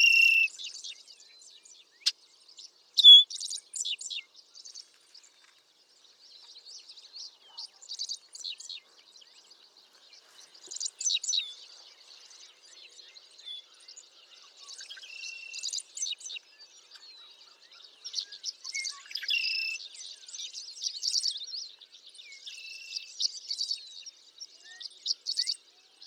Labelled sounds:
Red-winged Blackbird (Agelaius phoeniceus)
- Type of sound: song